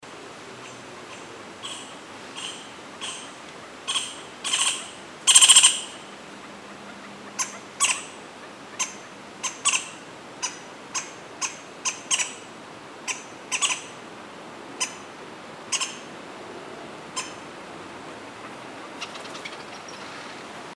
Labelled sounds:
Pale-billed Woodpecker (Campephilus guatemalensis)
- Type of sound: flight call
- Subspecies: guatemalensis
- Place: La Selva biological station, Heredia, Costa Rica
- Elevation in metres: 60
- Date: 2019-02-01